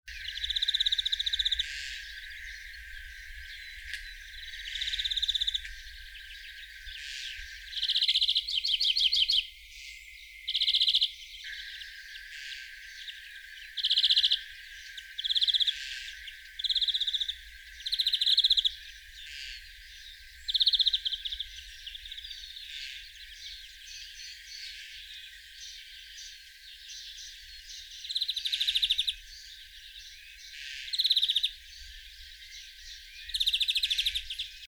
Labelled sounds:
European Greenfinch (Chloris chloris)
- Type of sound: song
- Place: Gedser, Danmarksgade, Denmark
- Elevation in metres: 8
- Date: 2017-05-21 06:37
- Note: Low frequency cut away due to noise using Audition. After a short rest and song fly away